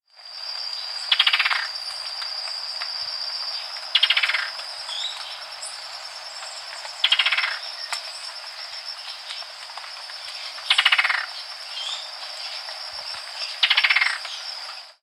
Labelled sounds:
Slaty Spinetail (Synallaxis brachyura)
- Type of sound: song
- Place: Piñas, El Oro 850 -, Ecuador
- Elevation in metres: 950
- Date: 1993-12-22